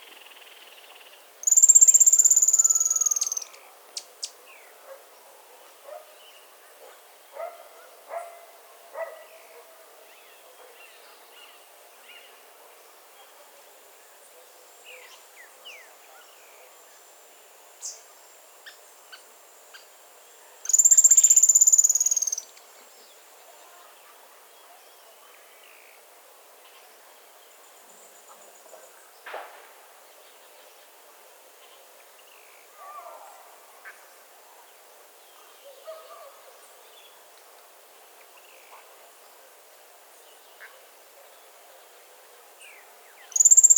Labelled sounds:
Olivaceous Piculet (Picumnus olivaceus)
- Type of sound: song
- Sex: female
- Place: Mana Dulce, Cundinamarca, Colombia
- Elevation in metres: 380
- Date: 2020-06-07 16:30